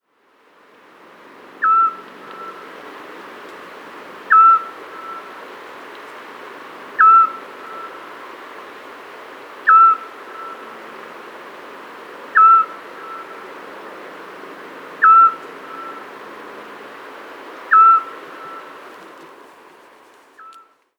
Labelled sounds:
Eurasian Scops Owl (Otus scops)
- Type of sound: song
- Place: Parona, Verona, Veneto, Italy
- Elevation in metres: 70
- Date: 2018-04-20 21:30